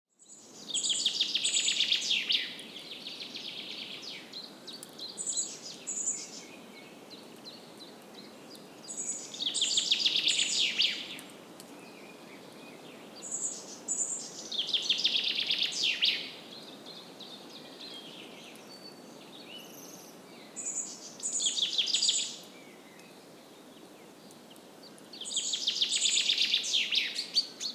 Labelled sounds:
Common Chaffinch (Fringilla coelebs)
- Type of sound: song
- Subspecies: transcaspia
- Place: Darkesh, Maneh Va Samalqan, North Khorasan Province, Iran
- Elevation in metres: 1600
- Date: 2022-04-30 12:10